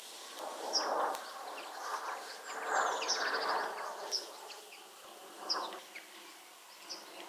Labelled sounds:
Yellowhammer (Emberiza citrinella)
- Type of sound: flight call, migration call
- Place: Trappes, Yvelines, Île-de-France, France
- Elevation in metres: 160
- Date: 2017-09-16 07:30